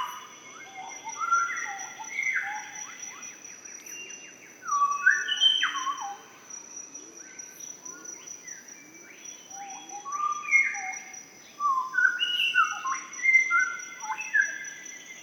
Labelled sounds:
Rusty Pitohui (Pseudorectes ferrugineus)
- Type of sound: song
- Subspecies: leucorhynchus
- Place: Kota Waisai, Kabupaten Raja Ampat, Papua Barat, Indonesia
- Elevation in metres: 30
- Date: 2019-08-27 06:30